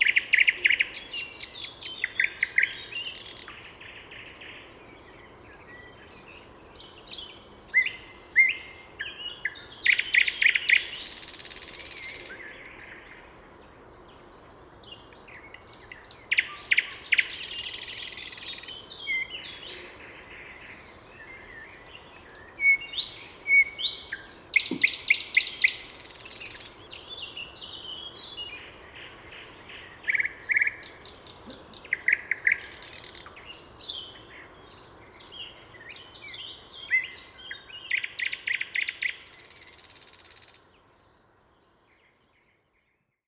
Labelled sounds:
Thrush Nightingale (Luscinia luscinia)
- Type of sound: song